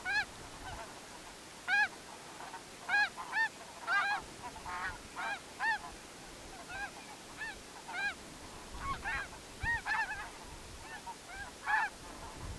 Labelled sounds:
Snow Goose (Anser caerulescens)
- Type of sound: call